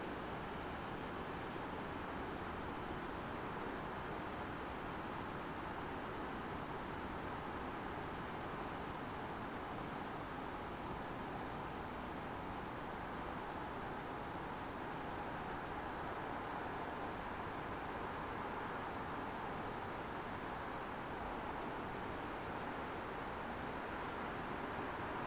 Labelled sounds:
Common Blackbird (Turdus merula)
- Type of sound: nocturnal flight call
- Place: Great Britain (near London), Greater London, England, United Kingdom
- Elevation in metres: 70
- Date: 2020-11-04 22:30